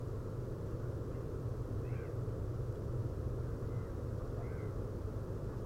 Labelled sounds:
Black-headed Gull (Chroicocephalus ridibundus)
- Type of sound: nocturnal flight call
- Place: Saint-Junien, Haute-Vienne, Nouvelle-Aquitaine, France
- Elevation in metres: 220
- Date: 2022-03-02 00:19